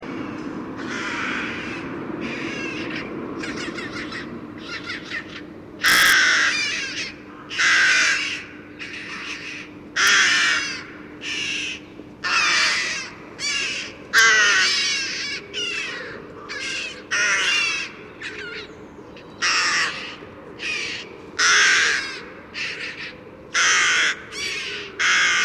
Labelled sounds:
Rook (Corvus frugilegus)
- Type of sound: begging call, flight call, song
- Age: adult, juvenile
- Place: Bellecombe - Gaite (near Lyon), Rhône, Auvergne-Rhône-Alpes, France
- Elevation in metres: 170
- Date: 2020-04-12 07:00
- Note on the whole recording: Adulte et jeunes au nid